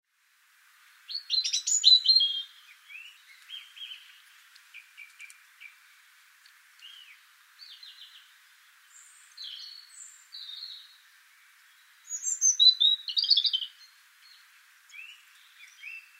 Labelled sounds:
European Robin (Erithacus rubecula)
- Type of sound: song
- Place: Clingendael Sterrebos e.o, Wassenaar, ZH, Netherlands
- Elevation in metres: 0
- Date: 2014-02-21 07:00